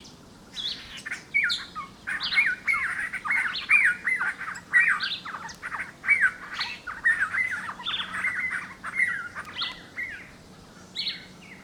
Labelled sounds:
Rufous-backed Wren (Campylorhynchus capistratus)
- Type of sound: duet, song
- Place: Cerro Lodge, Tarcoles, Puntarenas, Costa Rica
- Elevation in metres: 70
- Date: 2018-03-10 06:00